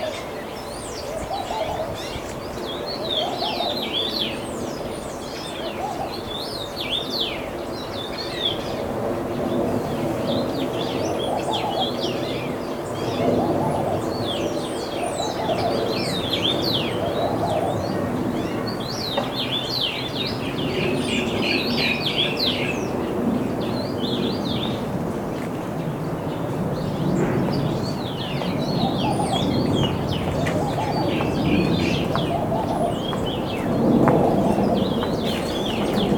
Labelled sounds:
Common Rosefinch (Carpodacus erythrinus)